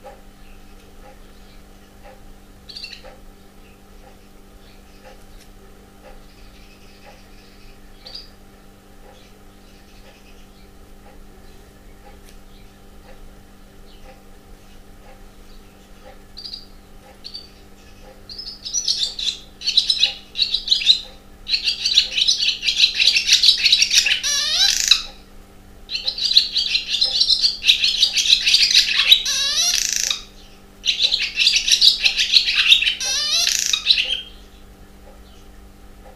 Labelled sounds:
Barn Swallow (Hirundo rustica)